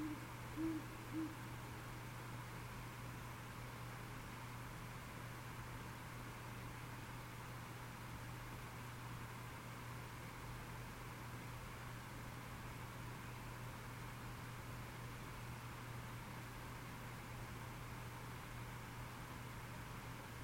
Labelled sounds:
Great Horned Owl (Bubo virginianus)
- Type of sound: call